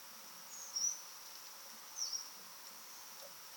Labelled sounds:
Yellow-browed Warbler (Phylloscopus inornatus)
- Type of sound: call
- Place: Armorique Natural Regional Park (near Ouessant), Finistère, Bretagne, France
- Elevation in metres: 30
- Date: 2021-11-11 08:00